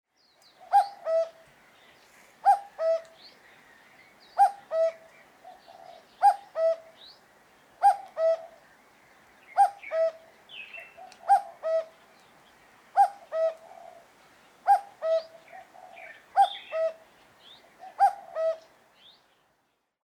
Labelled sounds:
Common Cuckoo (Cuculus canorus)
- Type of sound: song
- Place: HanGu, Tianjin, China
- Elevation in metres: 10
- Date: 2020-05-09 12:00